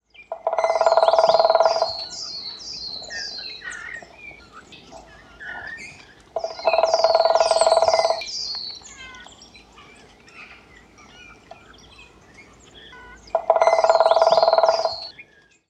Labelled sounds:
Grey-headed Woodpecker (Picus canus)
- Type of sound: drumming
- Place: Bådahällan, Umeå Municipality, Västerbotten County, Sweden
- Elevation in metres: 0
- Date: 2023-02-22 08:00
- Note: SNR 38dB (ISO/ITU). Intervals between drummings shortened